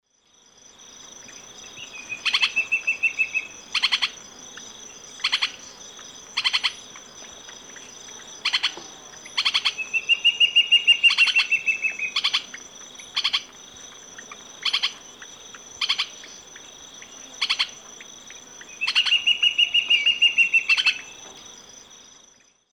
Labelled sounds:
Western Fire-eye (Pyriglena maura)
- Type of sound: call, song
- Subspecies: castanoptera
- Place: Zamora-Chinchipe: S of Palanda, Ecuador
- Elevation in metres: 1250
- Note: Moore et al. 2013: Bird Sounds of Ecuador DVD. 5 excited birds